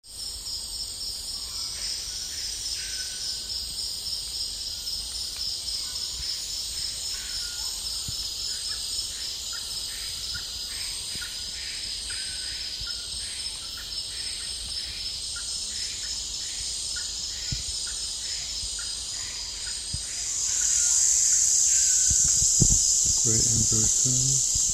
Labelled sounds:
Grey Antbird (Cercomacra cinerascens)
- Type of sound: song
- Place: Sani lodge, Napo, Ecuador
- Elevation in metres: 200
- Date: 2006-11-28 7:00
- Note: faint